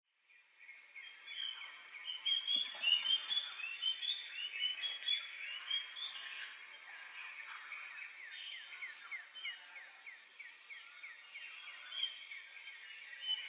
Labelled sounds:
White-starred Robin (Pogonocichla stellata)
- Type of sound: song
- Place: Mubwindi trail, Ruhija, Bwindi Impenetrable Forest, Uganda
- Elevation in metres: 2200
- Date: 2015-02-27 13:45